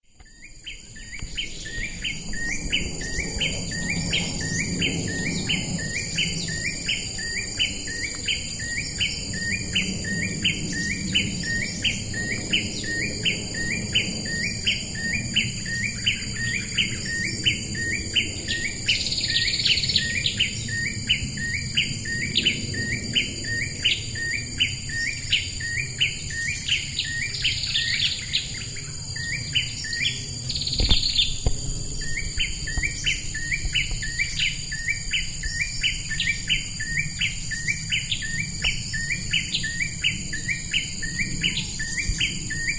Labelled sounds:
Rufous-tailed Tailorbird (Orthotomus sericeus)
- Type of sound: song
- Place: Panti Bird Sanctuary, Johor, Malaysia
- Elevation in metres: 30
- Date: 2014-08-01 10:00
- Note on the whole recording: Very close on edge of Bunker Trail